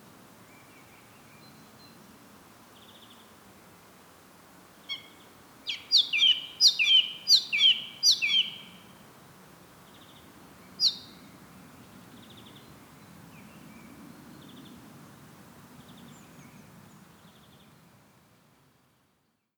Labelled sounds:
Song Thrush (Turdus philomelos)
- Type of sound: song